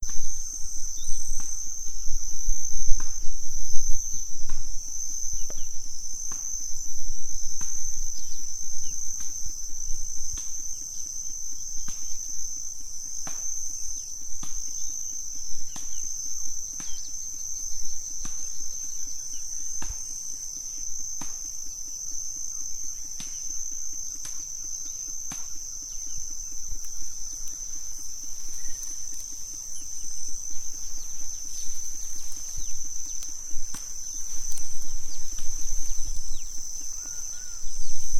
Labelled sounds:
Paint-billed Crake (Neocrex erythrops)
- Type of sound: call
- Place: Requena: sendero a Contamanía, Peru
- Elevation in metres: 100
- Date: 2014-09-22 08:47
- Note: Thumping calls. Note: sound of interest is the low thumping, NOT the repeated loud "thwack" which is the sound of a machete cutting wood. Same individual as XC196450. Recorded after playback of songs of both Neocrex erythrops and (previously) Laterallus fasciatus, as well as rebound-playback of the vocalizing individual. The previous day, I flushed a crake at this location that I identified in the field as Neocrex erythrops on the basis of bright red legs, black-and-white barred flanks, yellow on the distal portion of the bill, olive-gray to gray back and head with darker underparts, and size and bill length too small for Pardirallus. Habitat was seasonally flooded (currently dry) watermelon field well overgrown with 50-100 cm grass and forbs on high restinga. A mostly-dry lakebed with some standing water was ~100 meters away. Sky: overcast